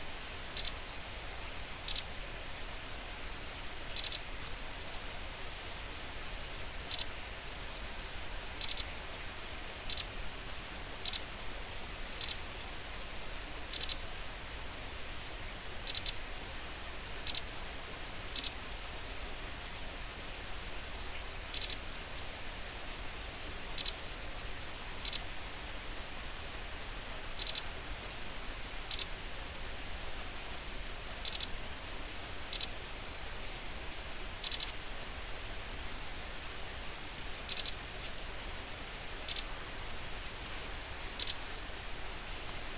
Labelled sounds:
Sharp-tailed Streamcreeper (Lochmias nematura)
- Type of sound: call